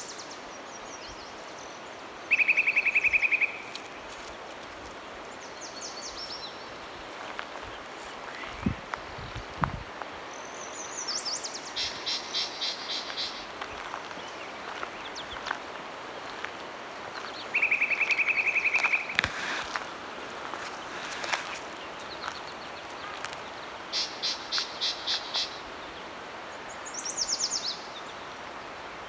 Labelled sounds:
Yellow-breasted Chat (Icteria virens)
- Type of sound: song